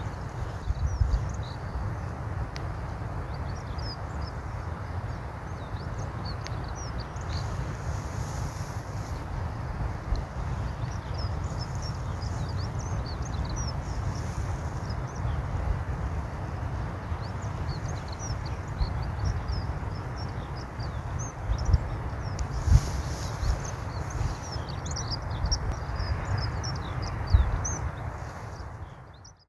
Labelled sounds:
European Stonechat (Saxicola rubicola)
- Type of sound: song